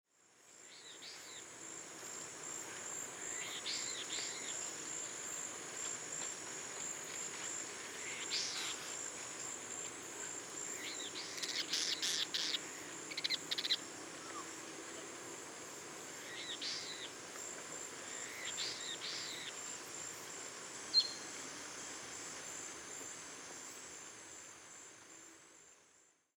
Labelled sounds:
Blue-and-white Kingfisher (Todiramphus diops)
- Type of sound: begging call, call
- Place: Lolobata National Park, Binagara Halmahera, Indonesia
- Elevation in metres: 190
- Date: 2015-01-02 16:02